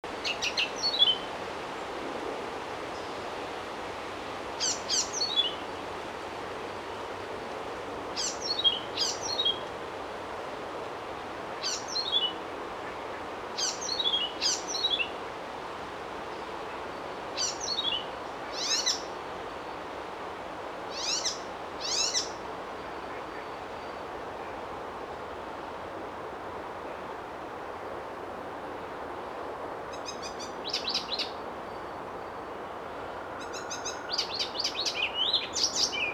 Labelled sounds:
Icterine Warbler (Hippolais icterina)
- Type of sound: song
- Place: Warszawa, Wyścigi, Poland
- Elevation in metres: 100
- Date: 2012-05-22 13:06